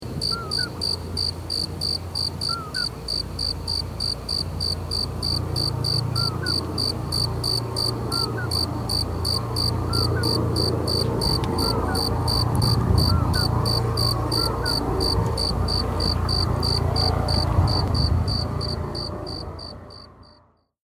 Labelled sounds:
Common Poorwill (Phalaenoptilus nuttallii)
- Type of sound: call
- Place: Mount Diablo SP, Clayton, Contra Costa County, California, United States
- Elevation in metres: 200
- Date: 2020-04-23 20:30
- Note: Calling from a grassland dirt road at the north edge of the park. No trees or shrubs nearby. Stopped calling when the plane went directly overhead and did not resume calling. Edited with high pass filter in Audacity